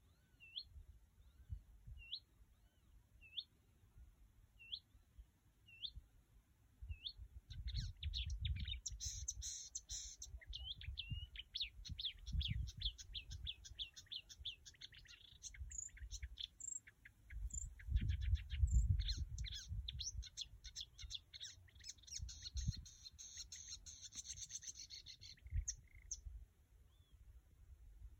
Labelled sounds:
Marsh Warbler (Acrocephalus palustris)
- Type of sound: song